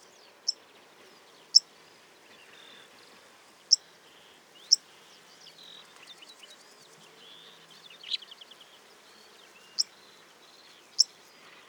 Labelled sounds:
Corn Bunting (Emberiza calandra)